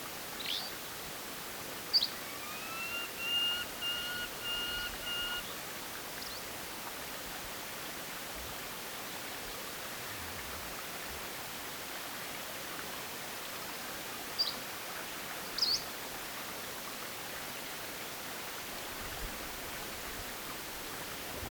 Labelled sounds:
American Dusky Flycatcher (Empidonax oberholseri)
- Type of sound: song